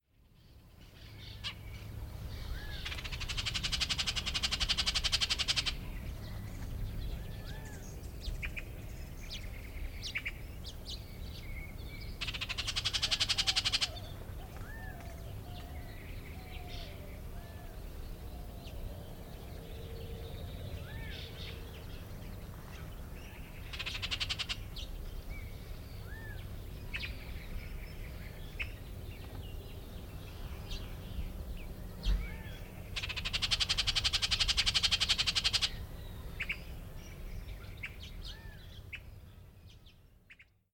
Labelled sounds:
Great-tailed Grackle (Quiscalus mexicanus)
- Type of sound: call
- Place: New Mexico (near San Antonio), Socorro County, New Mexico, United States
- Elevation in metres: 1400
- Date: 2017-05-07 09:00
- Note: Bosque del Apache National Wildlife Refuge floods low-lying fields in Spring. The varied riparian habitat has hosted 397 species as of the newest checklist. Grackles are trying to establish nest sites in the same marsh area as the Red-winged Blackbirds